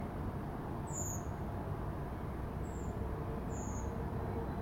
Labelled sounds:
Redwing (Turdus iliacus)
- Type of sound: flight call
- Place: Châlons-en-Champagne, Marne, Grand Est, France
- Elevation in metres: 80
- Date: 2019-04-02 01:30